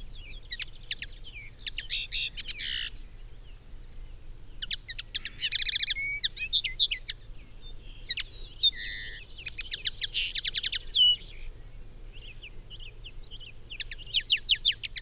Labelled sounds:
Common Linnet (Linaria cannabina)